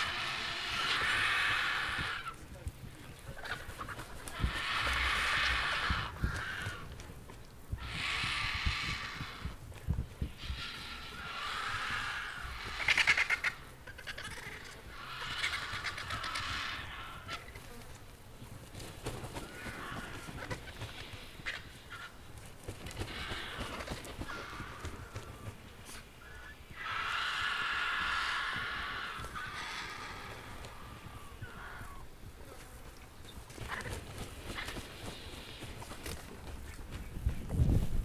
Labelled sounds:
Griffon Vulture (Gyps fulvus)
- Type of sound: call